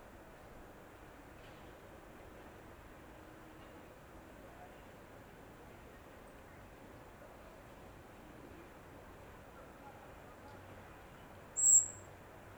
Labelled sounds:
Grey-backed Thrush (Turdus hortulorum)
- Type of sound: call